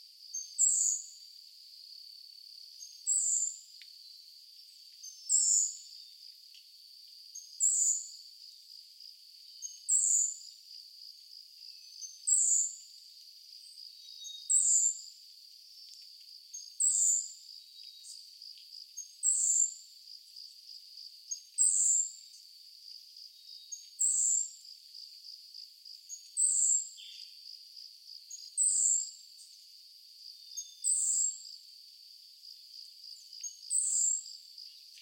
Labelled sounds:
Long-tailed Bush Warbler (Locustella caudata)
- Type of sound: call